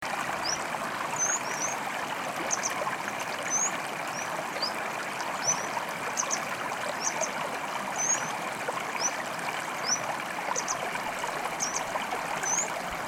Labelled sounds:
Grey Wagtail (Motacilla cinerea)
- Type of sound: alarm call
- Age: adult
- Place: Momskiy Natsional'nyy Ulus, Sakha Republic, Russian Federation
- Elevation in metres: 1200
- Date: 2021-07-02 08:00